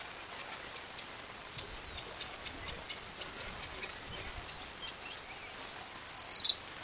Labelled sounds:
Pallas's Grasshopper Warbler (Helopsaltes certhiola)
- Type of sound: call
- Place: Kratie, Cambodia
- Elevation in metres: 10
- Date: 2015-02-10 09:00